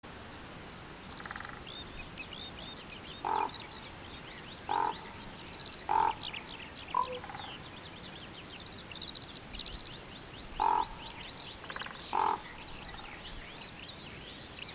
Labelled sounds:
Northern Raven (Corvus corax)
- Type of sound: call
- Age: adult
- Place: Indyrchi, Yantikovsky District, Chuvashia Republic, Russian Federation
- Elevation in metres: 160
- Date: 2022-06-25 03:30